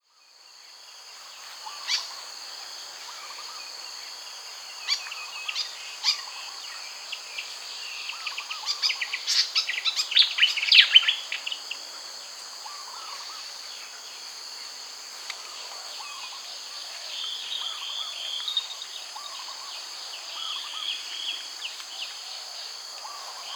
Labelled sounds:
Malaysian Pied Fantail (Rhipidura javanica)
- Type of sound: call, song
- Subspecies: longicauda
- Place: Thai Samakkhi Village, Amphoe Wang Nam Khiao, Chang Wat Nakhon Ratchasima, Thailand
- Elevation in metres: 440
- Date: 2020-10-06 07:01
- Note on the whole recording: Two birds seen